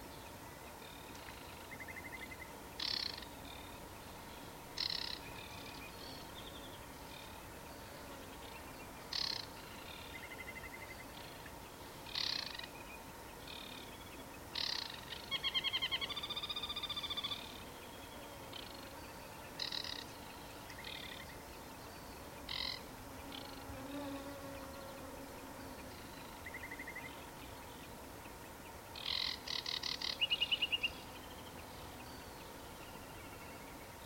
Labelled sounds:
Aquatic Warbler (Acrocephalus paludicola)
- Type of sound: song